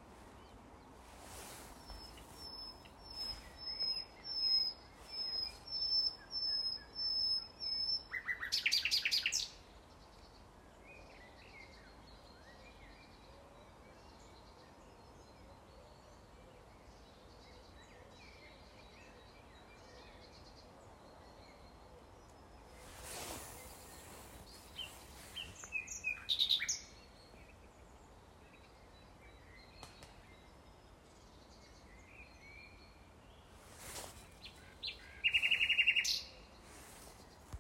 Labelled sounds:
Common Nightingale (Luscinia megarhynchos)
- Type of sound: song